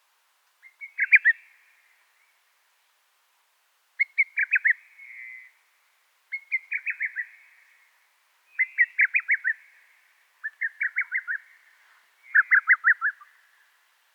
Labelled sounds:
Lesser Cuckoo (Cuculus poliocephalus)
- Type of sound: song
- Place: Hu Ping Shan NNR, Hunan province, China
- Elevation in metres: 1860
- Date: 2017-05-28 04:30
- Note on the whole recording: Evergreen broadleaf secondary forest. Normalised, 8dB NR, 24dB HP 900Hz